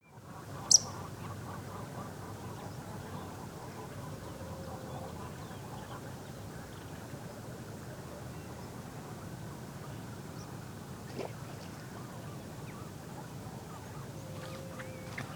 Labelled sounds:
Pied Kingfisher (Ceryle rudis)
- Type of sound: flight call
- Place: Yumurtalık Lagünleri Milli Parkı (Halep çamı ormanı), Adana, Turkey
- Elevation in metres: 0
- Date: 2020-12-13 16:20